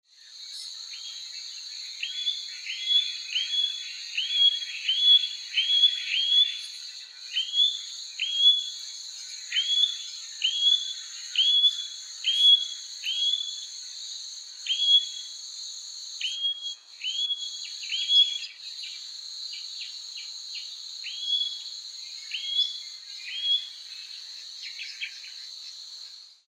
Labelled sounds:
Olive-green Camaroptera (Camaroptera chloronota)
- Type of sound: call
- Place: Kirimia, Semuliki National Park, Bundibugyo, Western Region, Uganda
- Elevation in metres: 700
- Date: 2015-03-07 08:34
- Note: One individual calling at mid-level near a mixed-species flock (mainly greenbuls). Habitat: primary evergreen forest